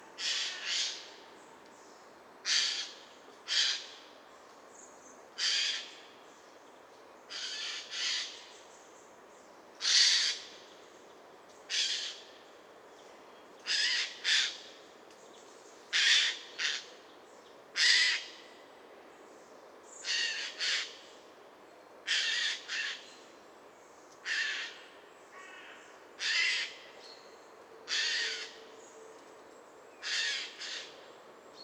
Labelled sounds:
Eurasian Jay (Garrulus glandarius)
- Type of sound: call
- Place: Place du Théâtre - Marche Saint-Romain (near Sèvres), Hauts-de-Seine, Île-de-France, France
- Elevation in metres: 50
- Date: 2020-11-07 08:30